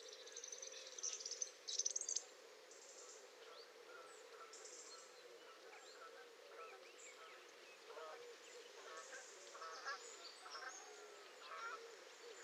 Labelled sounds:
Common Grasshopper Warbler (Locustella naevia)